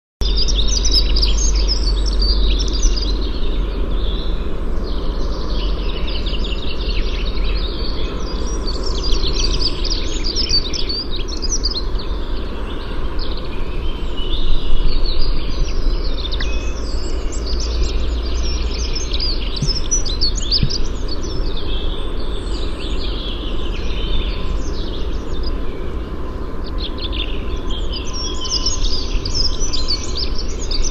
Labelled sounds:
Dunnock (Prunella modularis)
- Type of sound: Song
- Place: Aas, Akershus, Norway
- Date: 2007-04-16